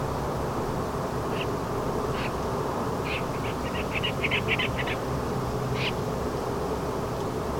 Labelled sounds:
Common Snipe (Gallinago gallinago)
- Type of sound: nocturnal flight call, song
- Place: Cork, Cork City, County Cork, Ireland
- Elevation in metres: 30
- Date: 2022-04-25 01:00